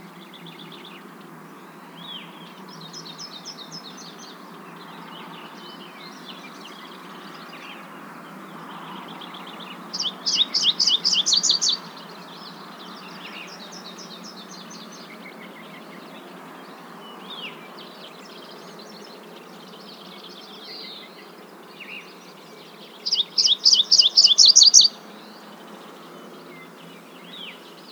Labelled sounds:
MacGillivray's Warbler (Geothlypis tolmiei)
- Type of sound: song